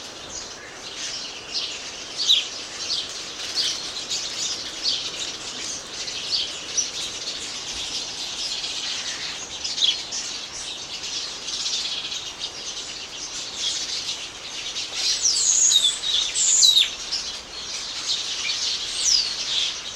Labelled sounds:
House Sparrow (Passer domesticus)
- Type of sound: call